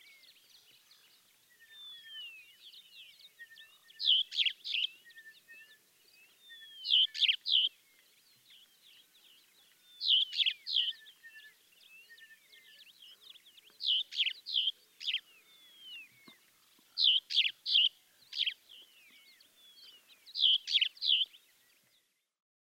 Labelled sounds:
Sickle-winged Chat (Emarginata sinuata)
- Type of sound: song